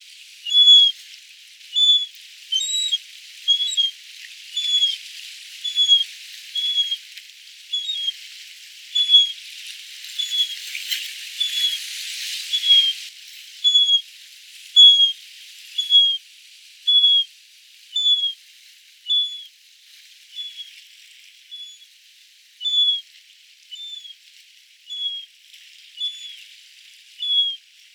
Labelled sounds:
Yellow-legged Gull (Larus michahellis)
- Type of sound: begging call
- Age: juvenile
- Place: Isola del Giglio, Grosseto, Tuscany, Italy
- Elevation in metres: 0
- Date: 2013-06-19 11:00